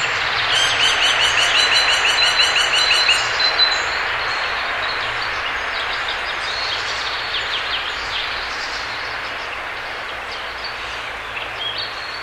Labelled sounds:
Black Woodpecker (Dryocopus martius)
- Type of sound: song